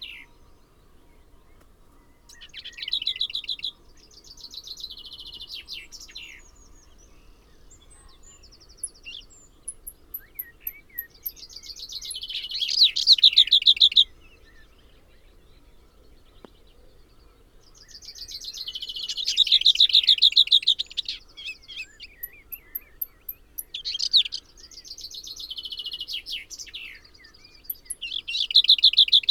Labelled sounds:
Lesser Whitethroat (Curruca curruca)
- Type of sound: song